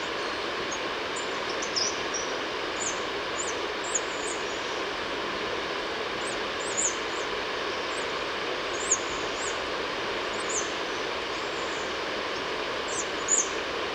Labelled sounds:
Hawfinch (Coccothraustes coccothraustes)
- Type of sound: call